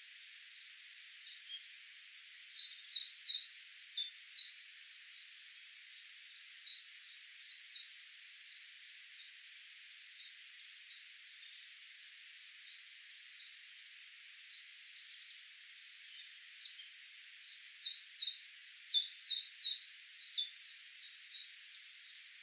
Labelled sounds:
Common Chiffchaff (Phylloscopus collybita)